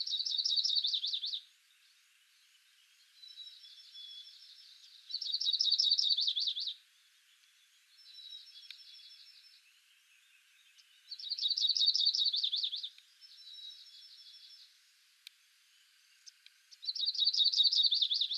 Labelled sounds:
Audubon's Warbler (Setophaga auduboni)
- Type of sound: song